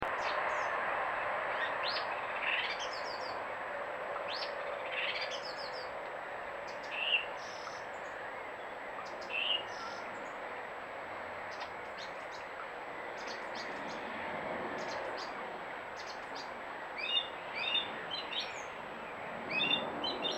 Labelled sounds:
Song Thrush (Turdus philomelos)
- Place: Solihull District (near Hampton in Arden), West Midlands, England, United Kingdom
- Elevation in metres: 90
- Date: 2022-05-20 20:30
- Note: Recorded as part of a camera trap along a stream next to a reedbed